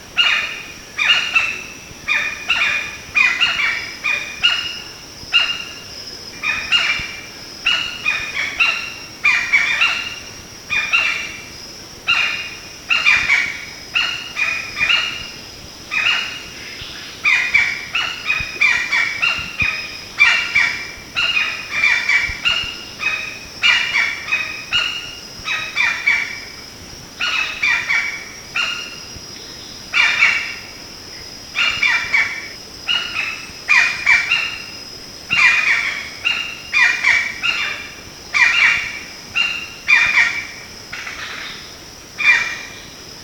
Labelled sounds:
White-bellied Woodpecker (Dryocopus javensis)
- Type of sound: call